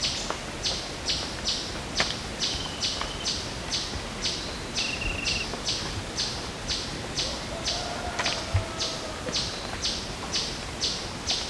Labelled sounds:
Sparkling Violetear (Colibri coruscans)
- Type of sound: song